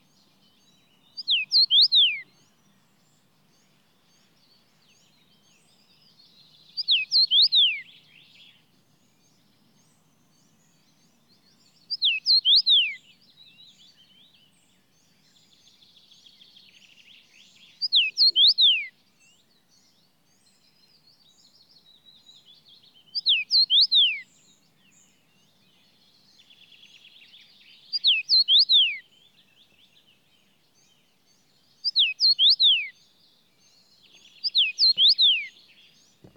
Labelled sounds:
Common Rosefinch (Carpodacus erythrinus)
- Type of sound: song